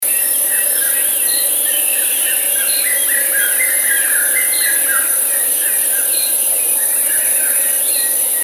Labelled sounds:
Red-chested Cuckoo (Cuculus solitarius)
- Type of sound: call
- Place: Messina (near Madimbo), Far North, Limpopo, South Africa
- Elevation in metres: 440
- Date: 2018-12-05 04:30
- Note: Roberts Birds suggests that this might be a pre-copulation call